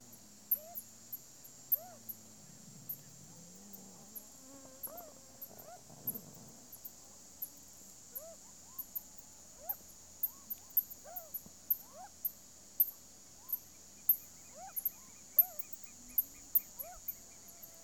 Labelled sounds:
South American Painted-snipe (Nycticryphes semicollaris)
- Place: La Capital Department, Santa Fe, Argentina
- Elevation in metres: 20
- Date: 2020-10-16 19:30